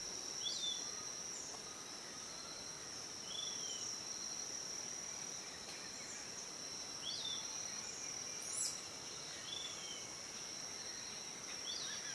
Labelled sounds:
Piratic Flycatcher (Legatus leucophaius)
- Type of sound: song
- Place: Fazenda São Miguel, Itajá, Goiás, Brazil
- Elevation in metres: 550
- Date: 2024-01-18 6:09